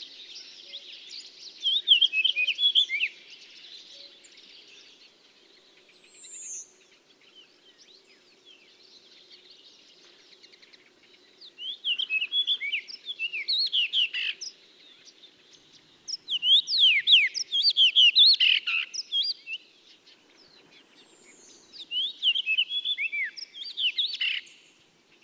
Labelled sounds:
Blue Rock Thrush (Monticola solitarius)
- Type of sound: song